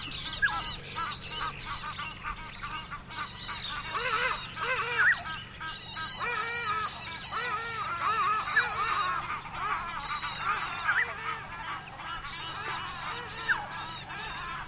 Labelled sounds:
Northern Fiscal (Lanius humeralis)
- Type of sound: begging call
- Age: juvenile
- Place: Rift Valley Resort, Lake Naivasha, Kenya
- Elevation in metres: 2100
- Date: 2014-12-09 07:30
- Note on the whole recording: Juvenile begging from adult